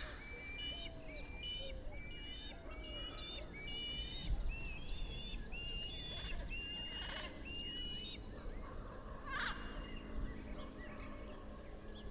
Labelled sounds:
Yellow-headed Amazon (Amazona oratrix)
- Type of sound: call